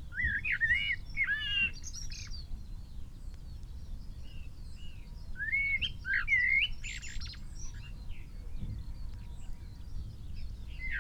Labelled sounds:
Common Blackbird (Turdus merula)
- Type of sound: song